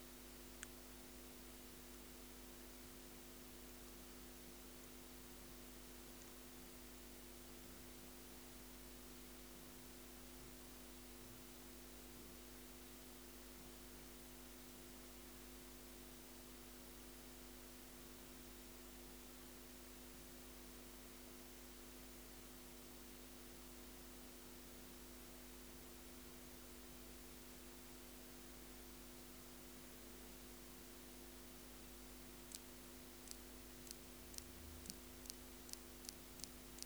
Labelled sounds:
Elegant Bright Bush-cricket (Poecilimon elegans)
- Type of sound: calling song